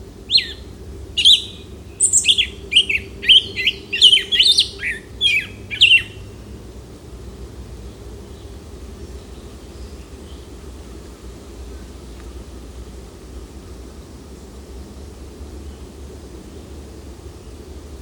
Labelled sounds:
Yellow-legged Thrush (Turdus flavipes)
- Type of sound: song